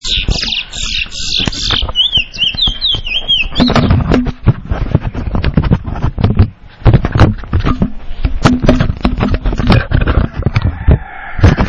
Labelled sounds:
Chestnut-bellied Seed Finch (Sporophila angolensis)
- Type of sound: song
- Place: Roura, Cacao, bourg, French Guiana
- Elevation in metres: 20
- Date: 2013-06-19 08:00